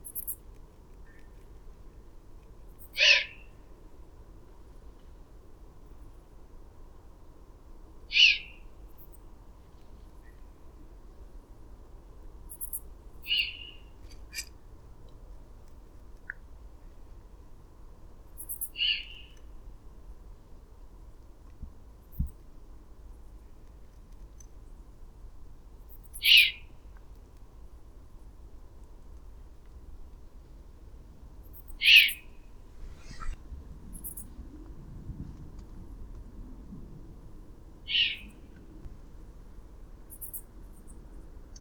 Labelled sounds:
Eurasian Eagle-Owl (Bubo bubo)
- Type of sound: begging call